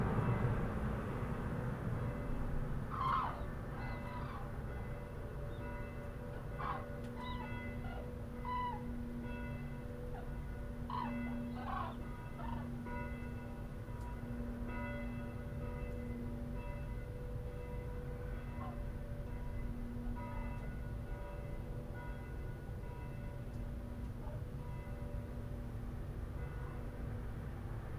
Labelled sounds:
Common Crane (Grus grus)
- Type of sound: flight call
- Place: Kleve (near Weeze), Düsseldorf, Nordrhein-Westfalen, Germany
- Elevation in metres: 30
- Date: 2021-11-22 06:00